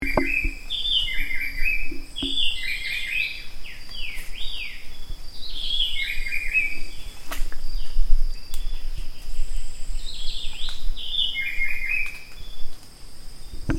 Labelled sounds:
White-breasted Wood Wren (Henicorhina leucosticta)
- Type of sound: song
- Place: Sabanalarga, Antioquia, Colombia
- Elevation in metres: 1000
- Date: 2017-06-15 10:00
- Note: Different individual as XC404826, heard from understory in forest interior in premontane forest. Recording distance was probably 7 meters